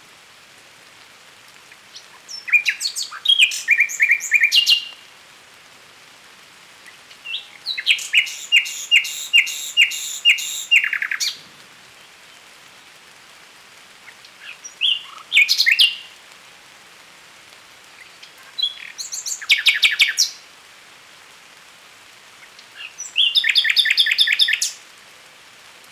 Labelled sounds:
Common Nightingale (Luscinia megarhynchos)
- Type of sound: song